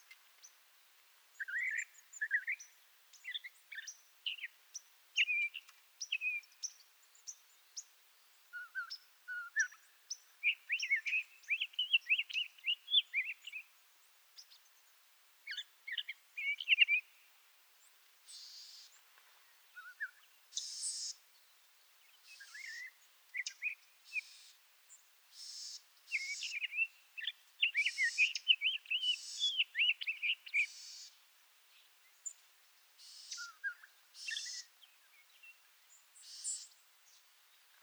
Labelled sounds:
Crissal Thrasher (Toxostoma crissale)
- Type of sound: song